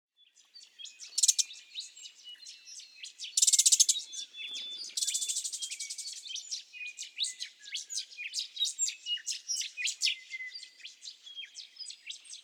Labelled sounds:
Rufous Songlark (Cincloramphus mathewsi)
- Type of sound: call, song
- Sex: male
- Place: Mount Wood Homestead area, Sturt NP, New South Wales, Australia
- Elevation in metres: 130
- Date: 2020-08-29 08:30